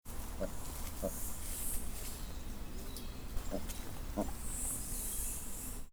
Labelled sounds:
Australian Brushturkey (Alectura lathami)
- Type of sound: call
- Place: Dorrigo National Park, Australia
- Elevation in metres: 700
- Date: 2015-01-01 13:00
- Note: Low grunt calls